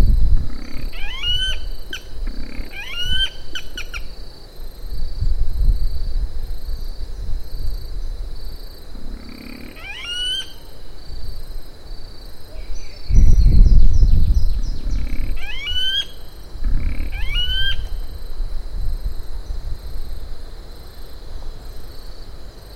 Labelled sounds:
Blackish Rail (Pardirallus nigricans)
- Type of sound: song